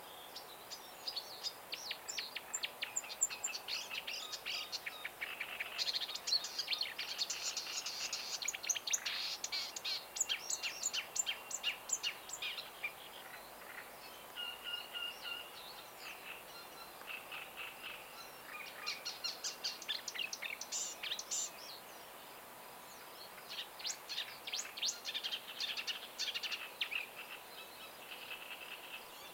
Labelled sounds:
Marsh Warbler (Acrocephalus palustris)
- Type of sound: song
- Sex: male
- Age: adult
- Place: Dubrava, Brescki rajon, Brest Region, Belarus
- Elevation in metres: 160
- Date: 2023-05-31 08:35
- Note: Hi. What do you think, what kind of Acrocephalus it might be?